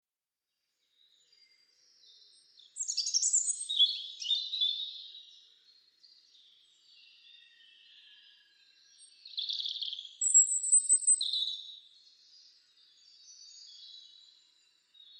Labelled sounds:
European Robin (Erithacus rubecula)
- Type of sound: song
- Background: (Achtergrond: Grote Lijster)
- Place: Makegembos, Munte, Oost-Vlaanderen, Belgium
- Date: 2007-04-22 08:00